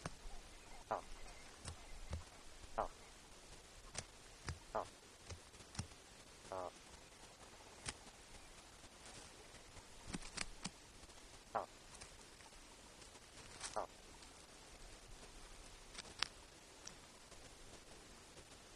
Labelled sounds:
Willow Ptarmigan (Lagopus lagopus)
- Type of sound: call